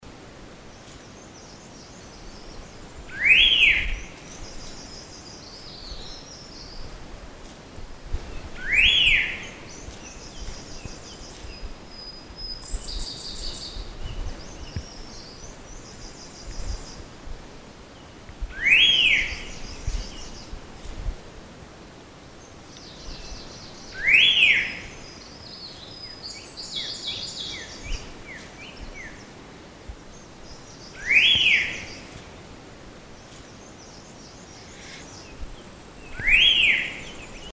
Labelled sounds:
Chestnut-crowned Laughingthrush (Trochalopteron erythrocephalum)
- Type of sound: call
- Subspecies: erythrocephalum
- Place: Great Himalayan NP, Himachal Pradesh, India
- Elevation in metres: 3050
- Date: 2012-06-03 7:42